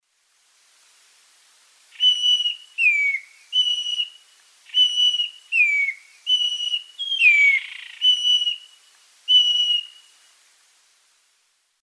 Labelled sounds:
Yellow-billed Cacique (Amblycercus holosericeus)
- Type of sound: duet
- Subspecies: australis
- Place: Napo: 'Cabañas San Isidro', 1-2 km SW Cosanga, Ecuador
- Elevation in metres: 2050